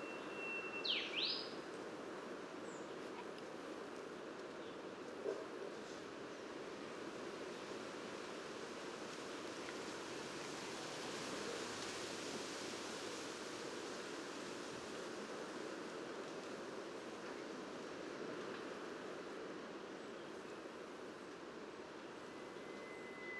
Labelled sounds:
Brown-flanked Bush Warbler (Horornis fortipes)
- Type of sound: song